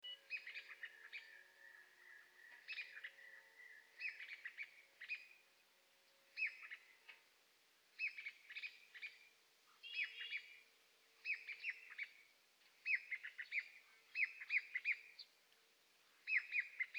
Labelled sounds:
Masked Laughingthrush (Pterorhinus perspicillatus)
- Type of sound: call
- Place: 华东疗养院, Wu Xi Shi, Jiang Su Sheng, China
- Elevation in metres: 30
- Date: 2023-06-02 09:01